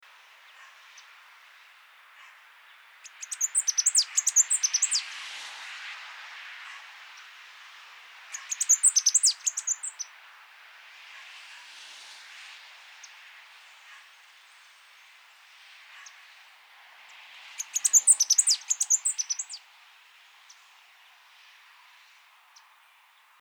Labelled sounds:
Cinnamon-tailed Sparrow (Peucaea sumichrasti)
- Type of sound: song
- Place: Oaxaca: West of Tehuantepec, Mexico
- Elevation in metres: 110
- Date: 2015-03-24 06:50
- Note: same bird as XC274349, XC274371, XC274389